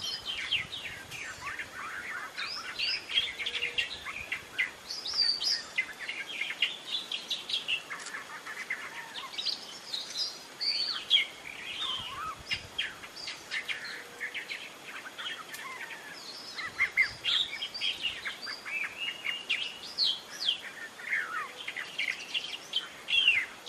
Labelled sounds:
Long-tailed Mockingbird (Mimus longicaudatus)